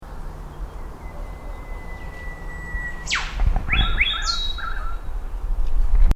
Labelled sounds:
Eastern Whipbird (Psophodes olivaceus)
- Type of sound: duet
- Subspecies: olivaceus
- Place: Garigal National Park, NSW, Australia
- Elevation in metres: 100